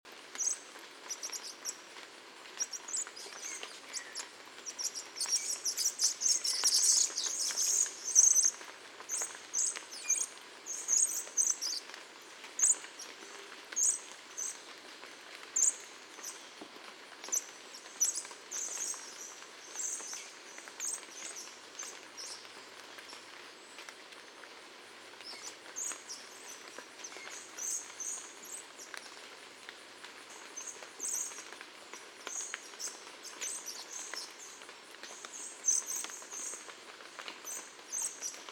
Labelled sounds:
Yellow-billed Lorikeet (Neopsittacus musschenbroekii)
- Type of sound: call
- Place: Arfak Mountains, Vogelkop, Papua, Indonesia
- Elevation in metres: 1400
- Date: 2014-12-23 08:29